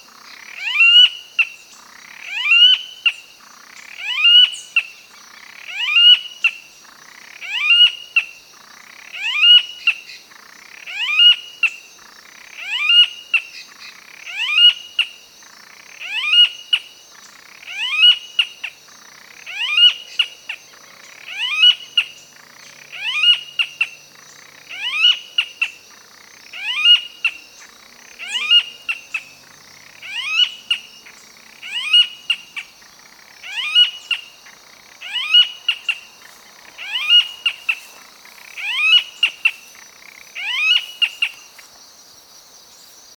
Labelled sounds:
Blackish Rail (Pardirallus nigricans)
- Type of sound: call